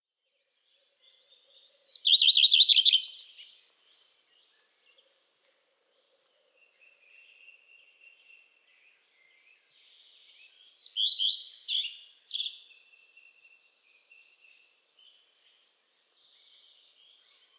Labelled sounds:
Common Redstart (Phoenicurus phoenicurus)
- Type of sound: song
- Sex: male
- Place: Stensjön, Bjuråker, Hälsingland, Sweden
- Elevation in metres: 340
- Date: 2021-05-13 04:33
- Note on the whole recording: Recorded: General observations: Old northern coniferous forest, mostly Scots pine and dense stands of Norway spruces. Next to a mire. The redstart sings from the top of a pine tree. Clear skies. Temperature: 6°C/42.8°F. No wind. Other distinguishable species: Sound classification and rendering: Svensson, Mullarney and Zetterström, 2009, Collins Bird Guide, Second Edition, HarperCollinsPublishers Recording equipment: Dodotronic Hi-sound Stereo AOL Parabolic Microphone, Sony PCM-A10 Recorder